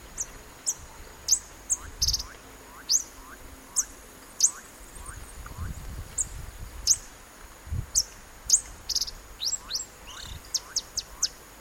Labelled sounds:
Botteri's Sparrow (Peucaea botterii)
- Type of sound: call
- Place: Camino Rus rus hacia Mábita, Gracias a Dios, Honduras
- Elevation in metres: 110
- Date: 2017-05-09 10:30